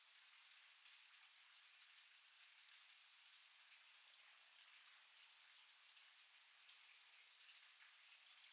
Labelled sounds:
Eurasian Treecreeper (Certhia familiaris)
- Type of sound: call
- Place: Underhill Farm, Peak National Park, Staffordshire, England, United Kingdom
- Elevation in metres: 340
- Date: 2018-02-20 12:00